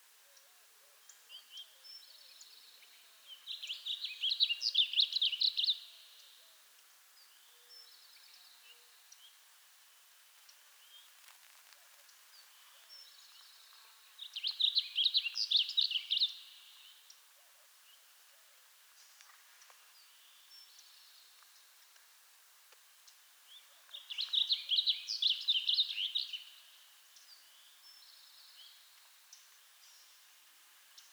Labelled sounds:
Blue Grosbeak (Passerina caerulea)
- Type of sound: song